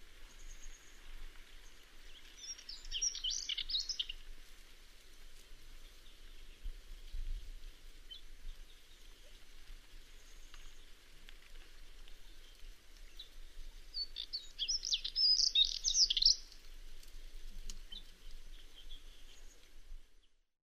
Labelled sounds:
Madagascar Stonechat (Saxicola sibilla)
- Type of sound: song